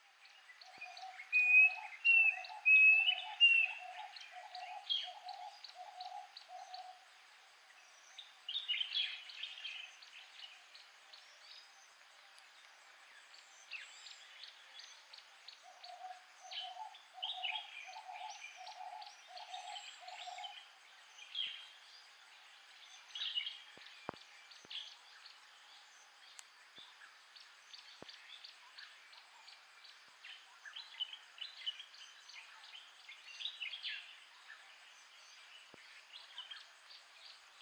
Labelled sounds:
Klaas's Cuckoo (Chrysococcyx klaas)
- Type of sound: song
- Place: Wassadou, Tambacounda, Senegal
- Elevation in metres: 10
- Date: 2018-06-16 08:00